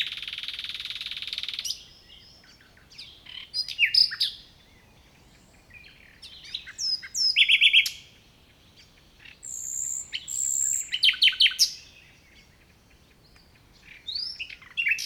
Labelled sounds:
Common Nightingale (Luscinia megarhynchos)
- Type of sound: song